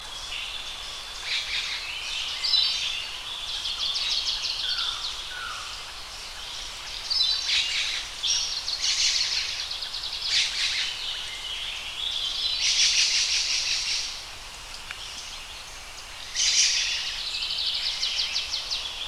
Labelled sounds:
Black-throated Jay (Cyanolyca pumilo)
- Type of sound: call
- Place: Lagos de Montebello, Chiapas, Mexico
- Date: 2003-04-12 07:00
- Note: ID certainty 80%. (Archiv. tape 164 side B track 17 seq. A)